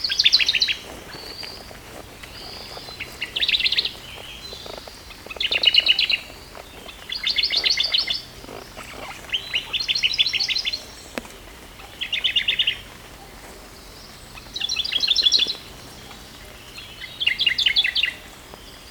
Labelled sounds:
Radde's Warbler (Phylloscopus schwarzi)